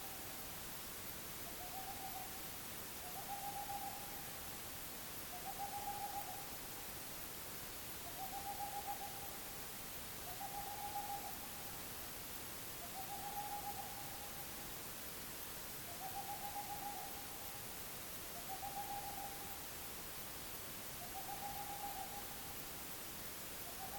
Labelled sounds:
Boreal Owl (Aegolius funereus)
- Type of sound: song